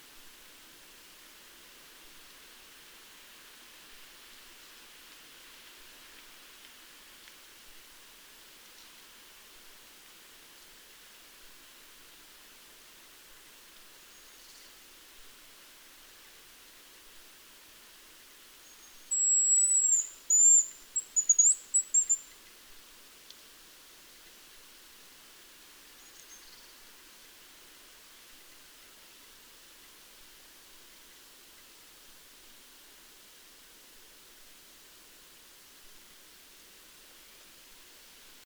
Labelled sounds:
Hazel Grouse (Tetrastes bonasia)
- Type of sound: song